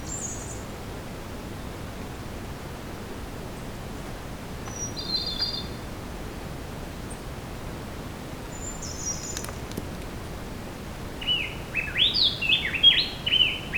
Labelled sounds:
Black-billed Nightingale-Thrush (Catharus gracilirostris)
- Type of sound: song